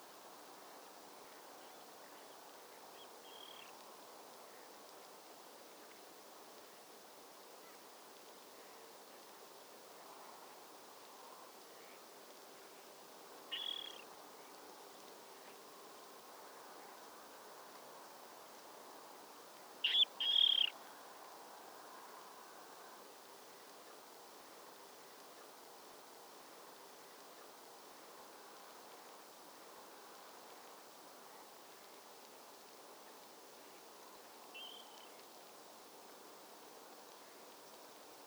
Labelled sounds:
Water Rail (Rallus aquaticus)
- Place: Sainte-Gemmes-sur-Loire, Maine-et-Loire, Pays de la Loire, France
- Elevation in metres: 20
- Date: 2021-03-21 05:30